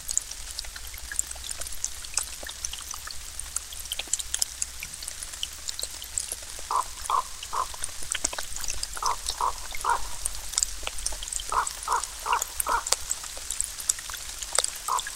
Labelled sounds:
Northern Raven (Corvus corax)
- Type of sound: call